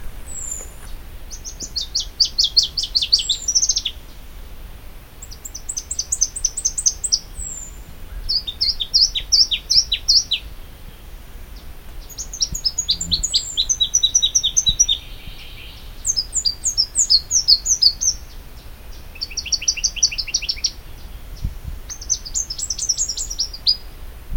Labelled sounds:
Brown Woodland Warbler (Phylloscopus umbrovirens)
- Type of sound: masl approx song
- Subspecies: mackenzianus
- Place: Castle Lodge Mount Kenya, Kenya
- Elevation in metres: 2100
- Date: 2023-04-04 15:30